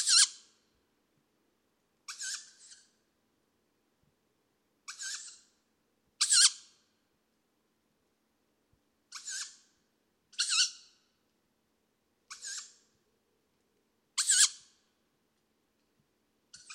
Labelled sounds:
Tawny Owl (Strix aluco)
- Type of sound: begging call